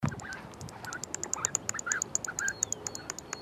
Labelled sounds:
Spur-winged Goose (Plectropterus gambensis)
- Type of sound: flight call
- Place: Bizana, Transkei District, Eastern Cape, South Africa
- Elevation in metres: 340
- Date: 2018-11-08 14:30
- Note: Three geese calling while flying overhead near a small dam surrounded by grasslands in early summer